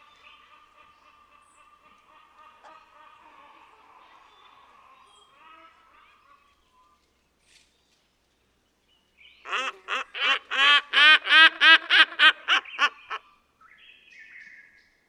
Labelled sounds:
Silvery-cheeked Hornbill (Bycanistes brevis)
- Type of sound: song